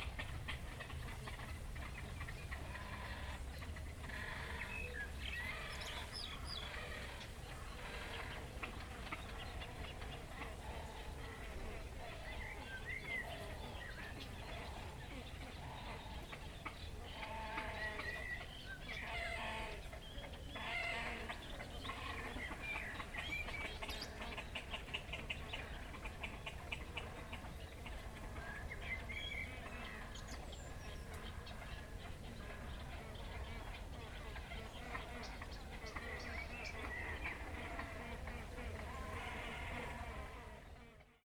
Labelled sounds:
Great Crested Grebe (Podiceps cristatus)
- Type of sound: call